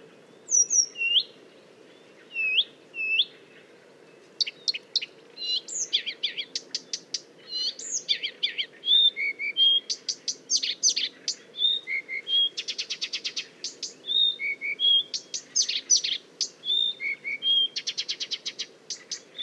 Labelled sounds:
Blyth's Reed Warbler (Acrocephalus dumetorum)
- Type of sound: song